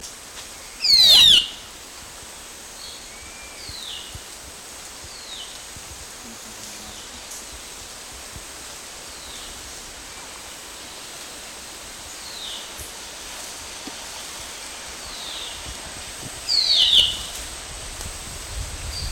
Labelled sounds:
Crimson-hooded Manakin (Pipra aureola)
- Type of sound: song
- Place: Caño Colorado, Monagas, Venezuela
- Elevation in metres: 0
- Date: 1994-05-22
- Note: ID certainty 100%. (Archiv. tape 10 side A track 29 seq. A)